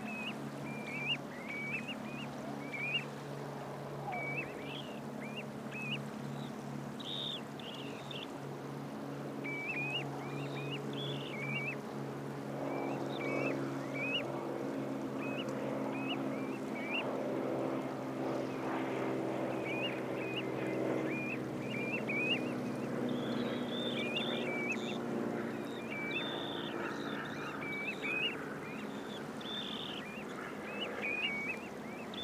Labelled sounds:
Common Ringed Plover (Charadrius hiaticula)